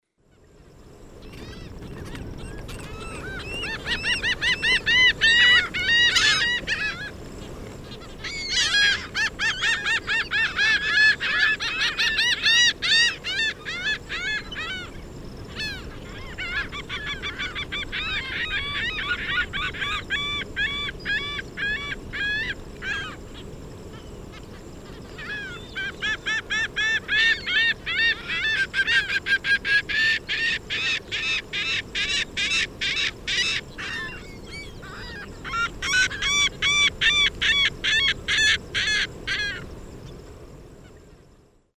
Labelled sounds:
Laughing Gull (Leucophaeus atricilla)
- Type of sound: call
- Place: Manabí: Pedernales, Ecuador
- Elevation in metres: 30
- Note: Moore et al. 2013: Bird Sounds of Ecuador DVD Group on the ground and in flight